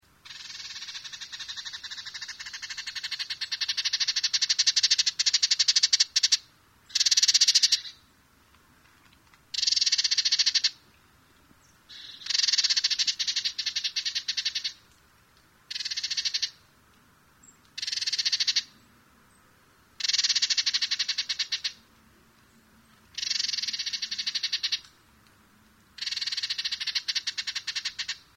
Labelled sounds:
Melodious Warbler (Hippolais polyglotta)
- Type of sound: call
- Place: El Vallès Occidental (near Vacarisses), Barcelona, Cataluña, Spain
- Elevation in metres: 240
- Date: 2016-07-20 09:10